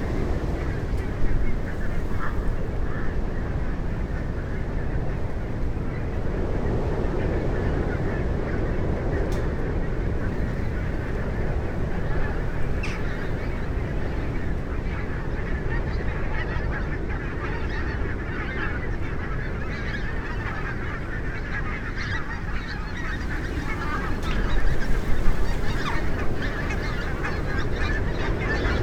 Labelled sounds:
Barnacle Goose (Branta leucopsis)